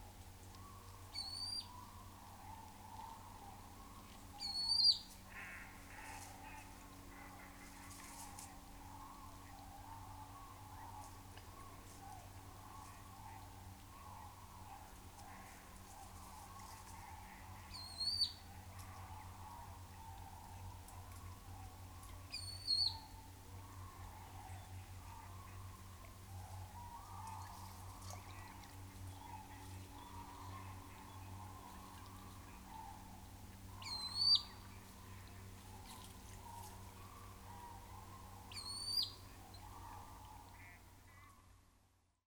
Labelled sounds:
Water Rail (Rallus aquaticus)
- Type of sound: call